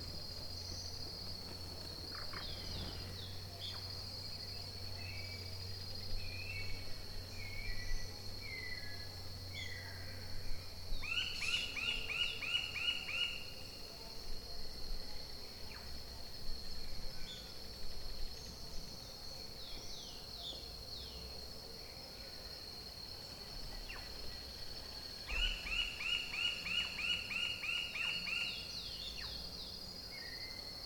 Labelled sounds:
Helmeted Woodpecker (Celeus galeatus)
- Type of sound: song